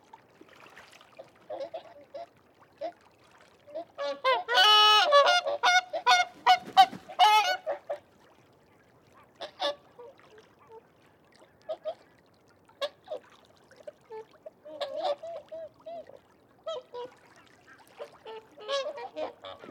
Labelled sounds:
Whooper Swan (Cygnus cygnus)
- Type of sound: call